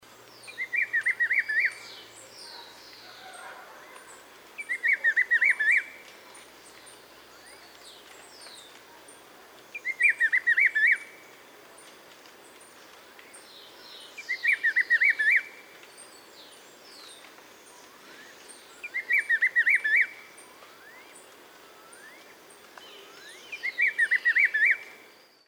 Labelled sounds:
Black-billed Peppershrike (Cyclarhis nigrirostris)
- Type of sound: Song
- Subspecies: nigrirostris
- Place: SFF Otun-Quimbaya, Pereira, Risaralda, C Andes, Colombia
- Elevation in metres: 1875
- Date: 2012-04-24 17:16
- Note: High up in a group of tall trees in grounds of lodge. Natural